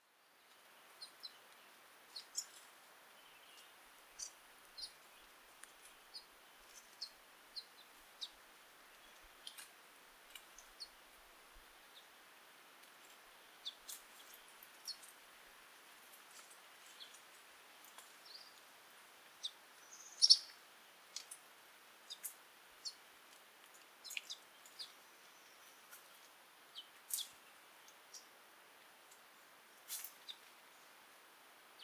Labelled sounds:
Sooty Babbler (Stachyris herberti)
- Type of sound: alarm call, call
- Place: Green Climbers Home, Thakhek, Khammouane, Laos
- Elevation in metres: 200
- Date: 2023-12-20 07:30
- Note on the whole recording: Soft contact calls by a small group feeding low in bushes on base of limestone karst cliffs; louder calls from 00:36 assumed to be warning calls after the birds detected my presence